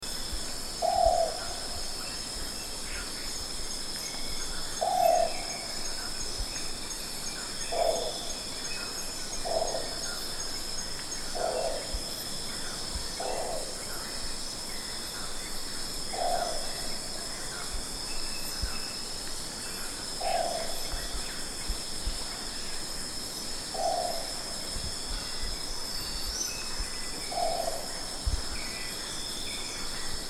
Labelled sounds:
West Solomons Owl (Athene jacquinoti)
- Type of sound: song
- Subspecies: jacquinoti
- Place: Isabel Island - 500m sw of Tiratonga village, Solomon Islands
- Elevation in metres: 550
- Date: 2015-09-23 17:33